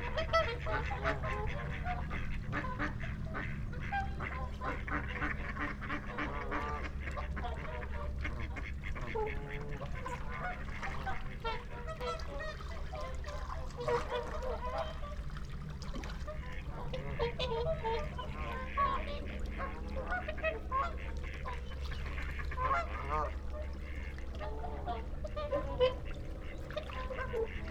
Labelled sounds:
Whooper Swan (Cygnus cygnus)